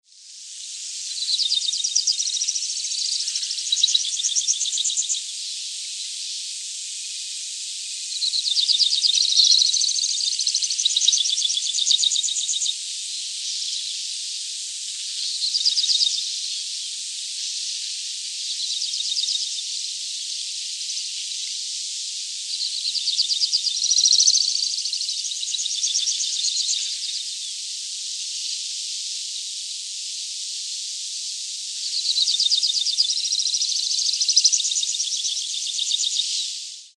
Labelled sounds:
Pampas Pipit (Anthus chacoensis)
- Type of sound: song
- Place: Saladillo, Buenos Aires, Argentina
- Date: 2005-12-22